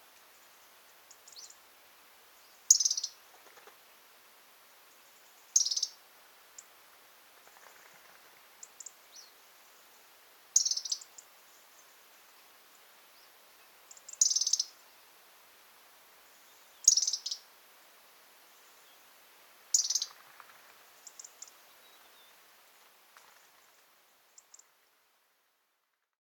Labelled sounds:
European Robin (Erithacus rubecula)
- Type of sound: call